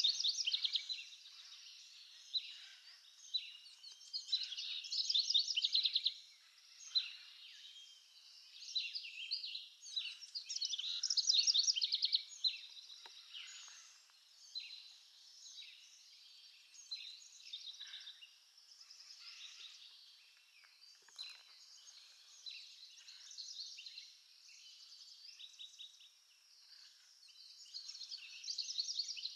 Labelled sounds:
House Wren (Troglodytes aedon)
- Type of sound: song